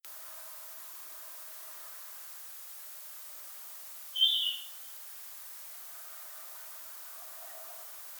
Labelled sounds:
Water Rail (Rallus aquaticus)
- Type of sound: nocturnal flight call
- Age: adult
- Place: Ida Gerhard, Netherlands
- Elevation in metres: 10
- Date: 2020-05-19 03:37
- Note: srieee-call